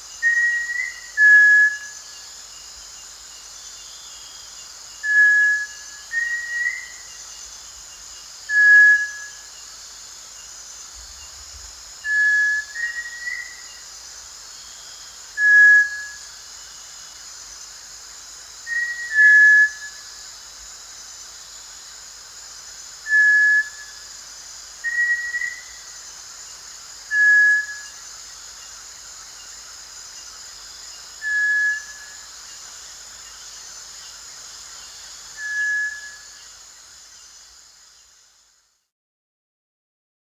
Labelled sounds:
Cinereous Tinamou (Crypturellus cinereus)
- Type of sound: song